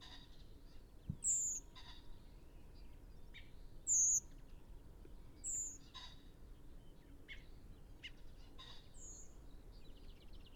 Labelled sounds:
Redwing (Turdus iliacus)